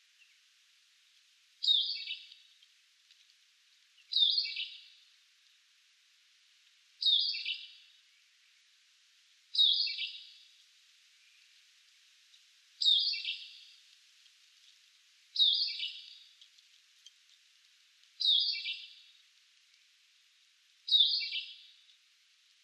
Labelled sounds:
Sulphur-bellied Flycatcher (Myiodynastes luteiventris)
- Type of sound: dawn song